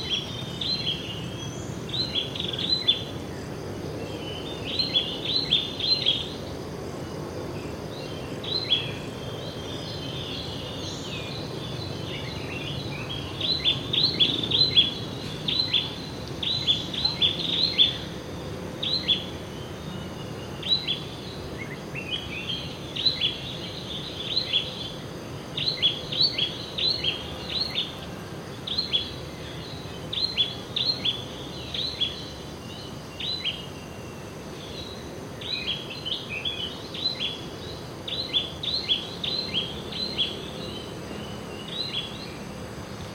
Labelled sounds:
Olive-backed Tailorbird (Orthotomus sepium)
- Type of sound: call